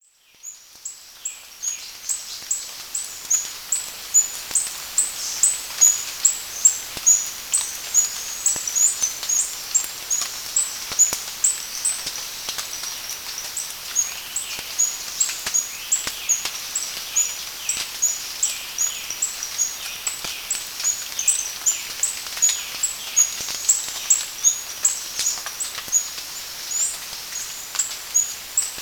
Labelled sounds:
Tawny-bellied Hermit (Phaethornis syrmatophorus)
- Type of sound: song
- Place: Reserva Natural río Ñambí, Vereda el Barro, Altaquer, Barbacoas, Nariño, Colombia
- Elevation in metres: 1400